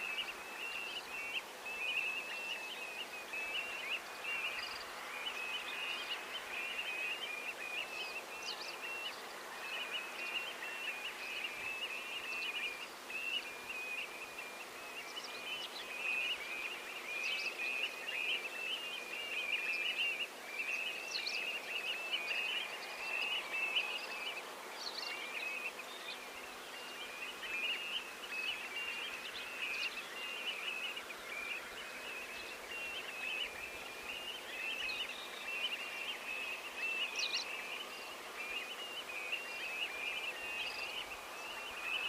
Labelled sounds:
Common Ringed Plover (Charadrius hiaticula)